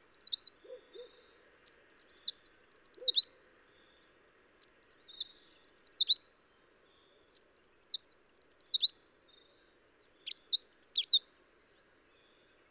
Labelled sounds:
Grey-hooded Warbler (Phylloscopus xanthoschistos)
- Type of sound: song